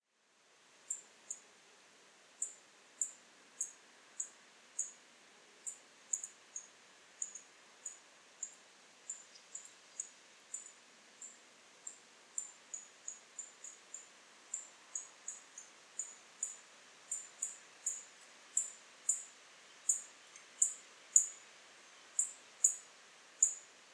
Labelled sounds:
Rustic Bunting (Emberiza rustica)
- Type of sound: call
- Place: Sönnerstgrundet, Umeå, Västerbottens län, Sweden
- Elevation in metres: 0
- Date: 2021-08-27 09:00